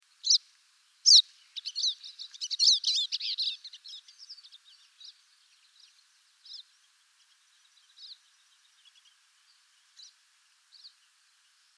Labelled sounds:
Pine Siskin (Spinus pinus)
- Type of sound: call, flight song
- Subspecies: pinus
- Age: adult
- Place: Agua Chiquita area, Sacramento Mountains, Otero County, New Mexico, United States
- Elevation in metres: 2900
- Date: 2020-06-19 09:33
- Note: calling and then singing briefly in flight, 20 m up in a loop